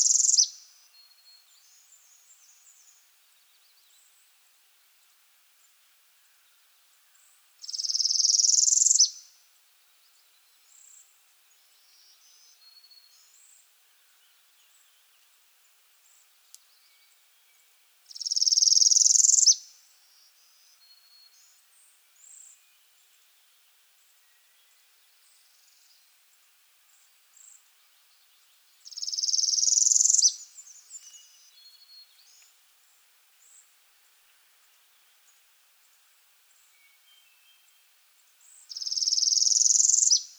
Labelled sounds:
Northern Parula (Setophaga americana)
- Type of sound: song